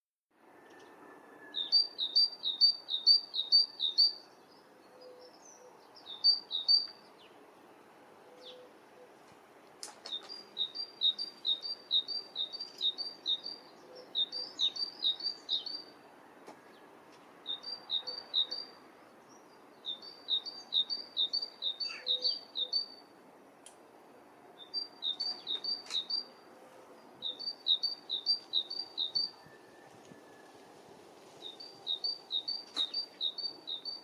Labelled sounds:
Great Tit (Parus major)
- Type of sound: song
- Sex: male
- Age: adult
- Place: COMINES-WARNETON, Comines, Jardin, HAINAUT, WALLONIE., Belgium
- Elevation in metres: 20
- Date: 2021-03-29 10:00
- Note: J'ai ôté un peu le bruit de fond en utilisant AUDACITY